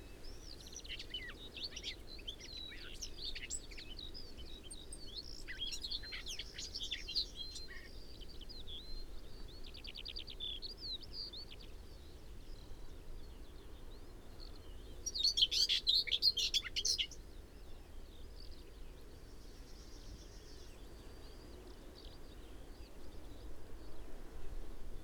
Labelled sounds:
Common Whitethroat (Curruca communis)